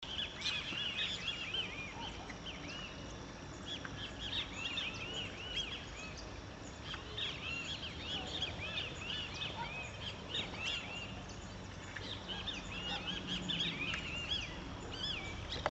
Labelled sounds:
Great Kiskadee (Pitangus sulphuratus)
- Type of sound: song
- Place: Piriápolis, Uruguay
- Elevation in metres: 100
- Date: 2006-02-24 18:30